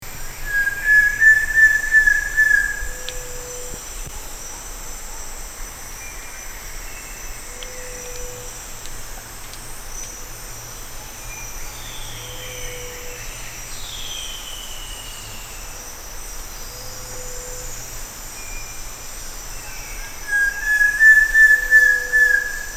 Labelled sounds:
Streak-chested Antpitta (Hylopezus perspicillatus)
- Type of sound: song
- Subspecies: lizanoi
- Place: Puntarenas, Costa Rica
- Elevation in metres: 30
- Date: 2014-07-25 07:30
- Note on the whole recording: bird was spontaneously calling, then taped and brought in